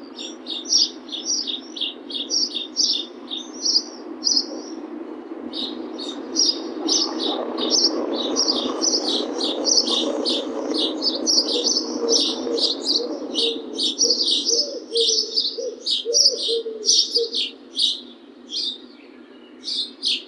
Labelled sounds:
House Sparrow (Passer domesticus)